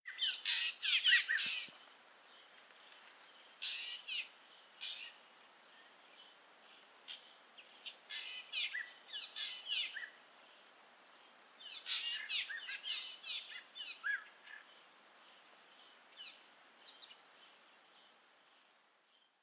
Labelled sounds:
Glossy-backed Drongo (Dicrurus divaricatus)
- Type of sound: call
- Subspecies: divaricatus
- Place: Lompoul, Louga Region, Senegal
- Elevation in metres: 20
- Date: 2019-12-01 07:30
- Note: Probably a pair, at first calling nearby then moved to another tree; same birds as XC510536